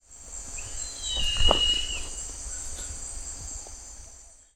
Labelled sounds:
Harpy Eagle (Harpia harpyja)
- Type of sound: call
- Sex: male
- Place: Ducke Reserve, Manaus, Amazonas, Brazil
- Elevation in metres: 70
- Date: 2017-09-29 15:00